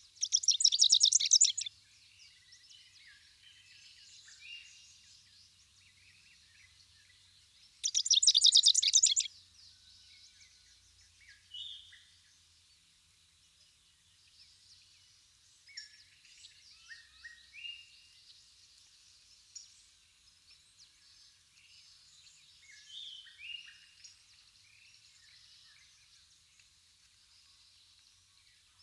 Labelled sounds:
Rufous-crowned Sparrow (Aimophila ruficeps)
- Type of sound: song